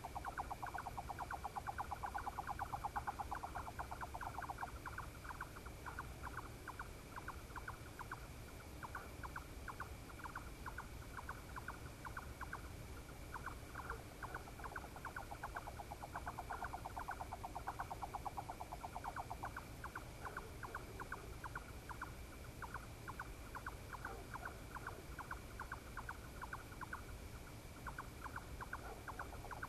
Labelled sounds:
Red-necked Nightjar (Caprimulgus ruficollis)